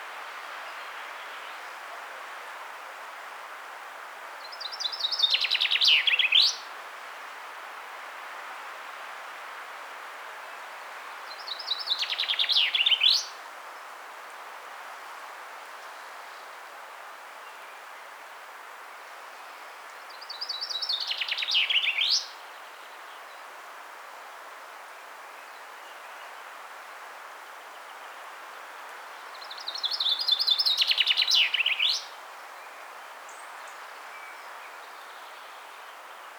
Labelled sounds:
Common Chaffinch (Fringilla coelebs)
- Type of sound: song